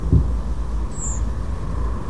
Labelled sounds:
Redwing (Turdus iliacus)
- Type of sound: flight call, nocturnal flight call
- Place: Great Britain (near Hunmanby), North Yorkshire, England, United Kingdom
- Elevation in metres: 60
- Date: 2021-01-25 06:42